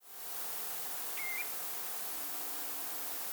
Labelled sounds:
Common Ringed Plover (Charadrius hiaticula)
- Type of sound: nocturnal flight call
- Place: Amersfoort, Amersfoort, Utrecht, Netherlands
- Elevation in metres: 30
- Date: 2020-08-03 03:10
- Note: on nogmic recording in garden (trektellen)